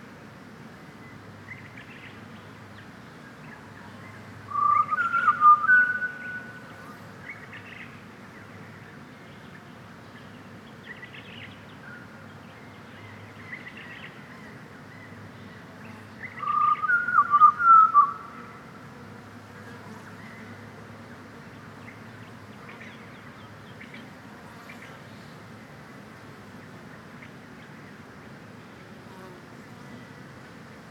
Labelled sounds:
Pied Butcherbird (Cracticus nigrogularis)
- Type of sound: dawn song